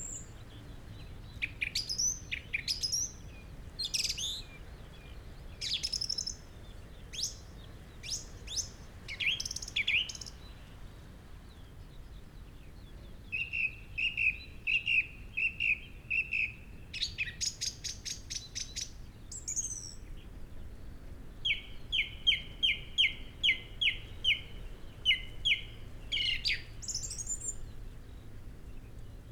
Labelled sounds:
Song Thrush (Turdus philomelos)
- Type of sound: song